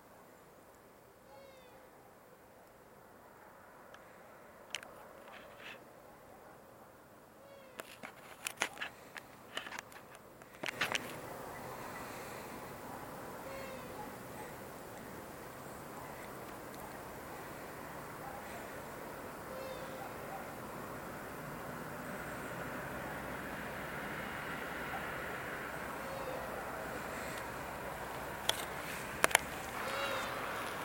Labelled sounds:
Long-eared Owl (Asio otus)
- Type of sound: call